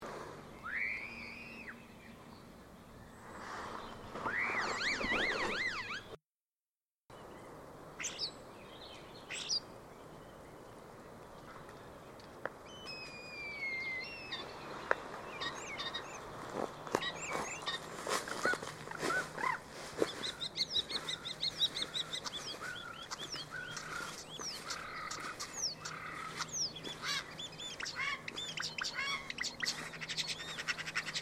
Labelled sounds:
Common Starling (Sturnus vulgaris)
- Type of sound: song
- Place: Mörkö, Södermanland, Sweden
- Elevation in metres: 0
- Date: 2016-04-15 00:00